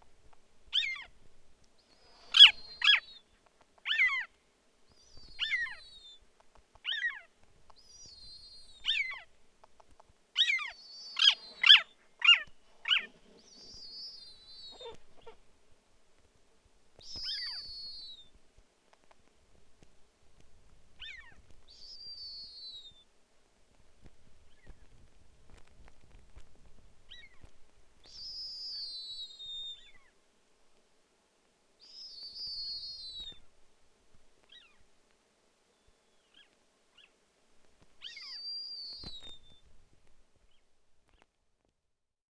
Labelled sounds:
Snowy Owl (Bubo scandiacus)
- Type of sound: begging call, call
- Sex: female
- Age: juvenile
- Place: Norrbottens län, Sweden
- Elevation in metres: 400
- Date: 2015-07-13 17:39
- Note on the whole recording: Female at nest attacked by Long-tailed Jaeger. Recorded with a hidden microphone Telinga SSM